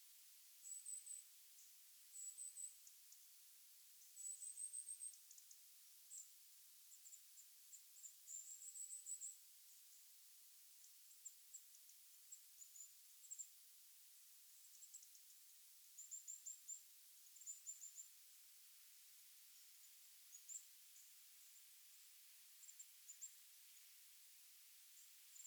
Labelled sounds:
Common Firecrest (Regulus ignicapilla)
- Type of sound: call
- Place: Saint-Pierre-Quiberon, Morbihan, Bretagne, France
- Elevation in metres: 10
- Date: 2019-10-28 16:30
- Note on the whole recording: A male calling in willows at less than 5 meters from me. With 5/10 others individuals around